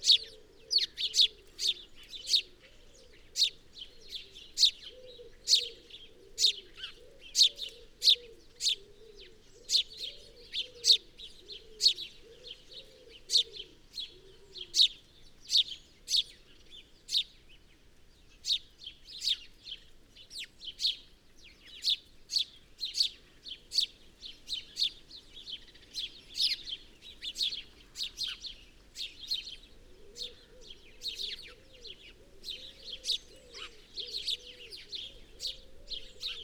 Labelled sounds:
House Sparrow (Passer domesticus)
- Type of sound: call